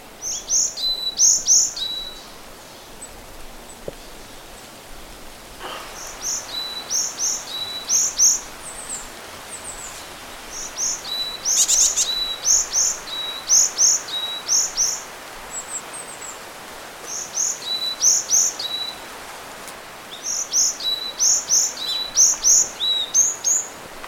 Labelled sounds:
Varied Tit (Sittiparus varius)
- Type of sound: call
- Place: Mount Takao, along Nature Trail #4, Japan
- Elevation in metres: 440
- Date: 2019-04-09 11:00
- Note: Recorded with my ZOOM H5 Handy Recorder. High Pass Filter applied Huffin and puffin up Mount Takao and I finally spot a Varied Tit. I make the recording and I´m surprised that the bird sitting next to me so I can get great pictures. 500kg bird watcher climbing the Nature Trail #4 and my dial had turned the shutter speed to 1/20000 and crazy ISO speed and the pictures were all garbage. When I discovered this the bird was long gone. DARN!!!!